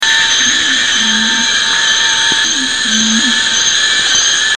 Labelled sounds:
Pink-bellied Imperial Pigeon (Ducula poliocephala)
- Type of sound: call
- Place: Sibaliw, Aklan Province, Panay, Philippines
- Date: 1997-01-08